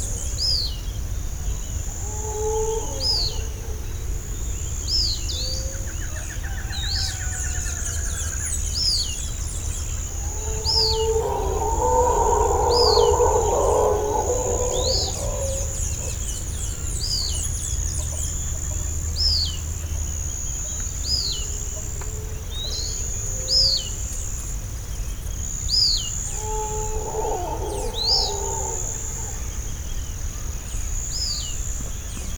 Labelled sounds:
Greenish Elaenia (Myiopagis viridicata)
- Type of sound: song